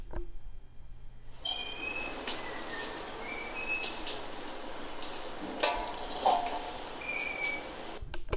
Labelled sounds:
Yellow-backed Oriole (Icterus chrysater)
- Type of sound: song
- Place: Bogotá, Jardin Botanico Jose Celestino Mutis, Colombia
- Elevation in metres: 2600
- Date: 2014-02-25 10:00
- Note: One individual was heard on planted vegetation in the Botanical Garden Jose Celestino Mutis. The sound was extracted of a video made at Botanical Garden. note: It appears as cota , but it was in bogota botanical garden. I dont know what happen?